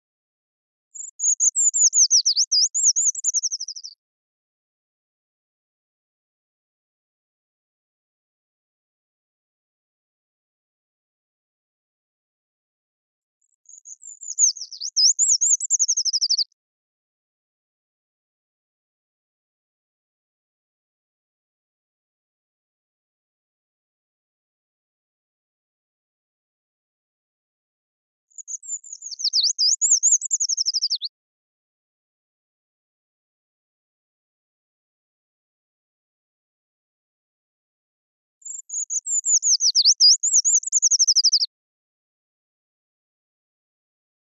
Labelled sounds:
Eurasian Treecreeper (Certhia familiaris)
- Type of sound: song
- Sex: male
- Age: adult
- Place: Bielsko-Biała, Bielsko-Biała, Śląskie, Poland
- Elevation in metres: 460
- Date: 2017-03-25 17:00